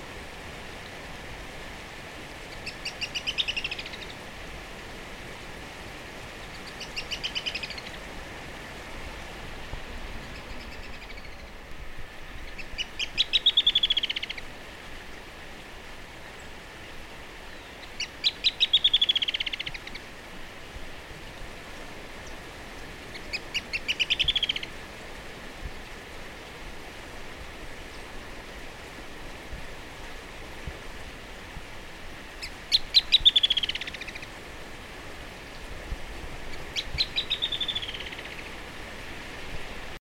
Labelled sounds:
Creamy-crested Spinetail (Cranioleuca albicapilla)